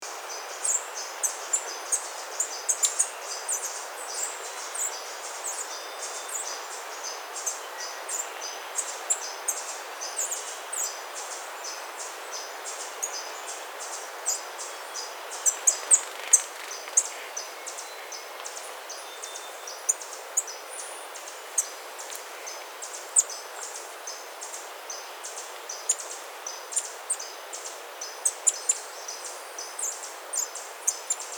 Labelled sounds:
Spangle-cheeked Tanager (Tangara dowii)
- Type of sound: call
- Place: Sendero Los Quetzales, Chiriqui Province, Panama
- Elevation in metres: 2350
- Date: 2009-03-22 09:00
- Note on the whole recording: quiet calls given by a foraging bird; best at 16s